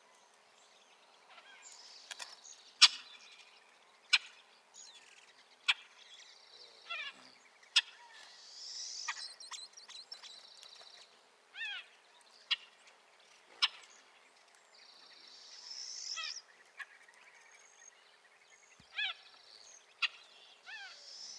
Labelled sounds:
Scott's Oriole (Icterus parisorum)
- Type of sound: call